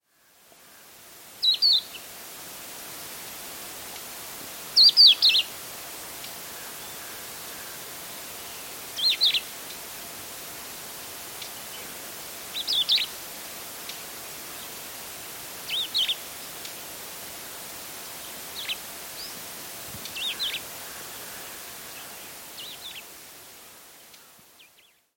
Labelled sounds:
Malabar Lark (Galerida malabarica)
- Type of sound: song
- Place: Blue Mormon Hotel, Bhimashankar, India
- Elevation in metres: 1000
- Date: 2011-01-09 07:58
- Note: Habitat: Open grassy patch with cottages near forest